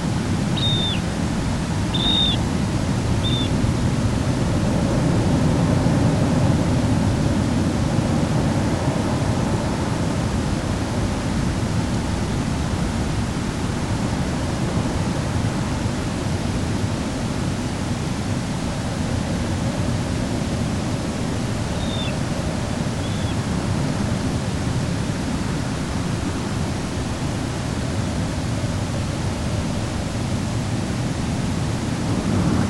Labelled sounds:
Dunlin (Calidris alpina)
- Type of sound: nocturnal flight call